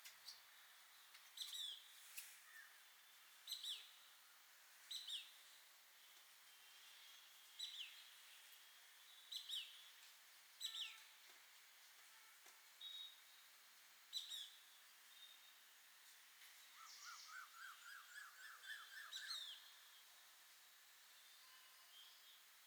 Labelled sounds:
Black Drongo (Dicrurus macrocercus)
- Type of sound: call
- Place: Canara Bank Layout, Bengaluru, Bangalore Urban, Karnataka, India
- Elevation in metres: 900
- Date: 2016-06-23 14:00
- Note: Call similar to Shikra